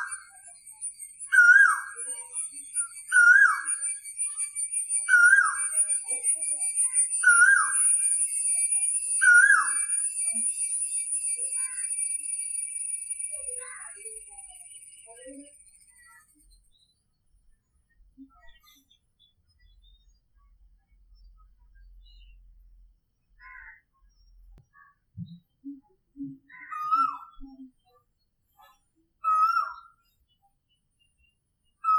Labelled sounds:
Asian Koel (Eudynamys scolopaceus)
- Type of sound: call